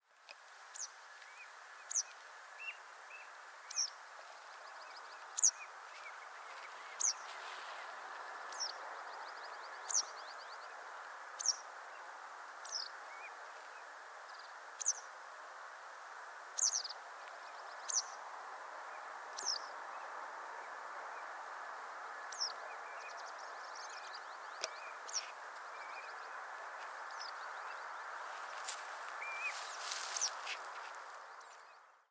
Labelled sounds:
Eastern Yellow Wagtail (Motacilla tschutschensis)
- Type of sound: call
- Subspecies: plexa
- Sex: male
- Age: adult
- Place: Tiksi, Bulunsky District, Respublika Sakha (Yakutiya), Russian Federation
- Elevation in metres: 50
- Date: 2016-07-13 08:18